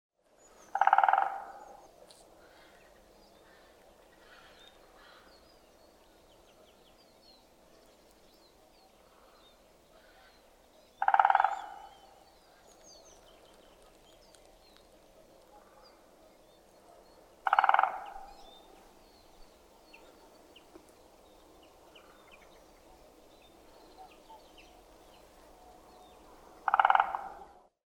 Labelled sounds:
Great Spotted Woodpecker (Dendrocopos major)
- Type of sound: drumming
- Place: Fiby Urskog, Uppland, Sweden
- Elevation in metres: 50
- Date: 2010-04-02 07:00